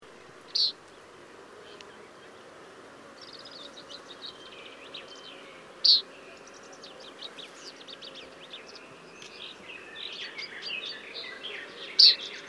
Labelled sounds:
Yellowhammer (Emberiza citrinella)
- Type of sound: call
- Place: Bialowieza, Poland
- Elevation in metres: 170
- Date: 2012-05-18 00:00